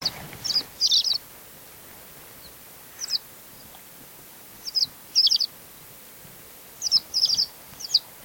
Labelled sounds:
Horned Lark (Eremophila alpestris)
- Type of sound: call
- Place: Oukaimeden, Morocco
- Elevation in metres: 2600
- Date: 2012-04-30 06:00